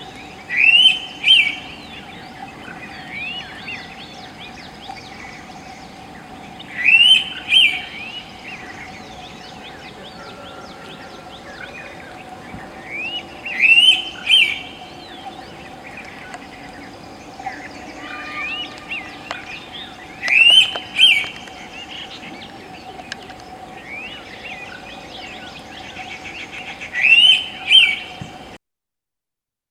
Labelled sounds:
Indian Pitta (Pitta brachyura)
- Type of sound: call